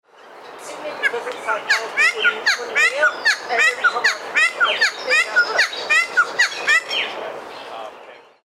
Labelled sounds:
Hornbill Friarbird (Philemon yorki)
- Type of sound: song
- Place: Cairns, Queensland, Australia
- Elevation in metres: 0
- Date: 2015-08-10 06:30
- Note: Cairns esplanade